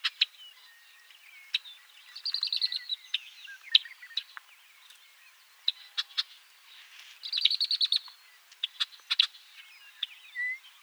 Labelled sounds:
Bobolink (Dolichonyx oryzivorus)
- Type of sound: song